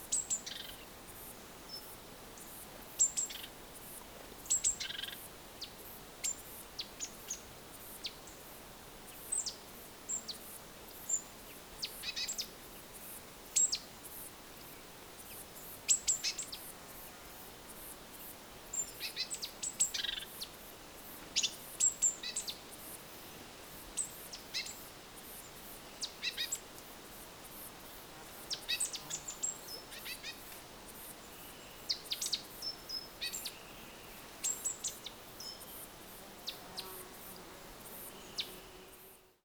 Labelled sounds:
Great Tit (Parus major)
- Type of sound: alarm call